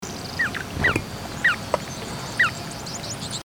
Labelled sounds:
Dot-winged Crake (Laterallus spiloptera)
- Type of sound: call
- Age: adult
- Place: Trilha do Talha-Mar, PARNA Lagoa do Peixe, Tavares, Rio Grande do Sul, Brazil
- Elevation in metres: 0
- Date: 2019-11-21 07:00